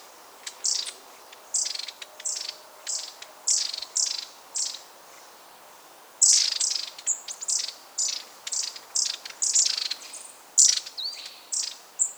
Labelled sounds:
Long-tailed Tit (Aegithalos caudatus)
- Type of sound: call